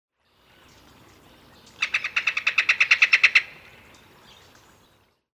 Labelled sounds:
Ringed Kingfisher (Megaceryle torquata)
- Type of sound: flight call
- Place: Salineno, Starr Co., TX, United States
- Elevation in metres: 60
- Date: 2017-12-16 07:49
- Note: along Rio Grande River